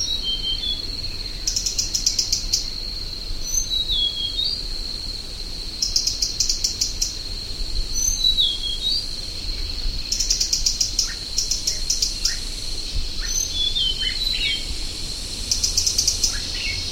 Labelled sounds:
Hainan Blue Flycatcher (Cyornis hainanus)